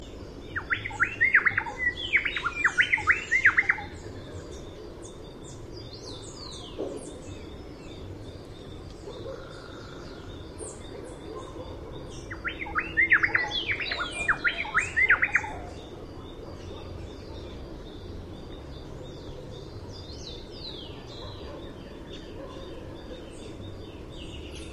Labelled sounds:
Whiskered Wren (Pheugopedius mystacalis)
- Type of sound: song
- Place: Manizales, Manizales, Caldas, Colombia
- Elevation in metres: 1900
- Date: 2016-08-17 07:00